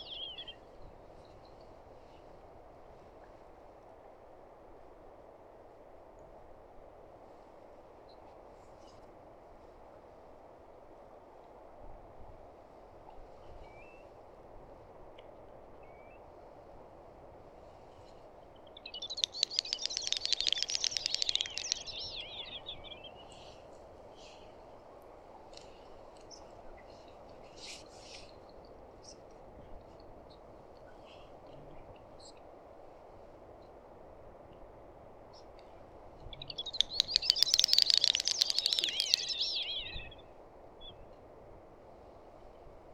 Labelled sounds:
Great Snipe (Gallinago media)
- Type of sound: song